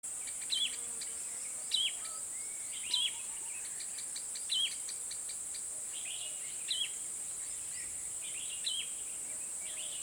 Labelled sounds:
Hill Prinia (Prinia superciliaris)
- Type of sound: call
- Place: Tatkon, Yamethin, Naypyidaw Union Territory, Myanmar
- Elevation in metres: 600
- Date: 2015-10-26 07:30